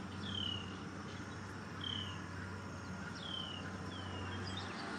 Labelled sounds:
Rufous-sided Crake (Laterallus melanophaius)
- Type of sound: call
- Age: adult
- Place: Lago de Firminópolis, Goiás, Brazil
- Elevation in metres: 650
- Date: 2024-02-12 8:34
- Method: in the hand